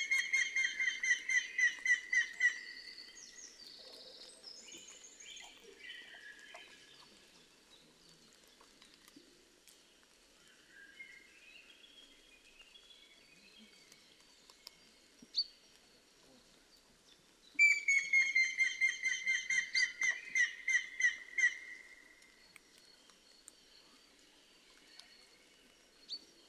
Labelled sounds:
Grey-headed Woodpecker (Picus canus)
- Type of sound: song